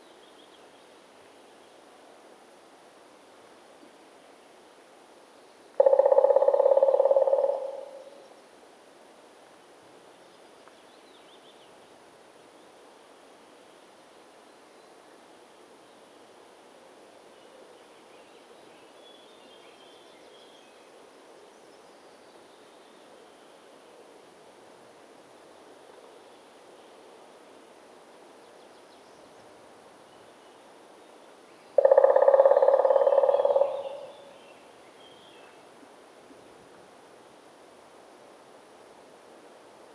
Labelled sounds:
Black Woodpecker (Dryocopus martius)
- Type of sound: drumming